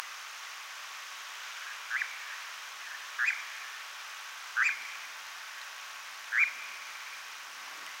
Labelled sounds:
European Nightjar (Caprimulgus europaeus)
- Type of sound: nocturnal flight call
- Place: Nationalparkzentrum Wattenmeer (near Cuxhaven), Niedersachsen, Germany
- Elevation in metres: 10
- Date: 2023-06-20 02:00